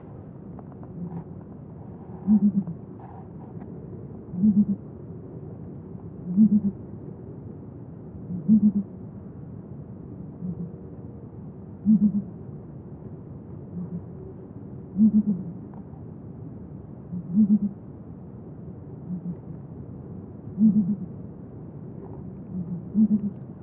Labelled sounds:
Southern Ground Hornbill (Bucorvus leadbeateri)
- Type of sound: call
- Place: Flagstaff (near Cutwini), Transkei District, Eastern Cape, South Africa
- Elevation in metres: 240
- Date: 2019-07-06 08:00
- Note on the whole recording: A family group of 4 birds were seen calling to each other. The female was about 40 m away from the other 3. There was an immature bird with the 3 adults. In this clip one bird is calling and another answering from further away. They were foraging in short newly burnt grass on a flat hilltop overlooking the sea on a warm, calm winters morning